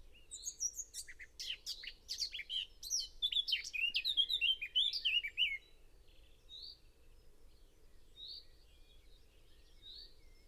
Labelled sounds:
Eurasian Blackcap (Sylvia atricapilla)
- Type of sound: song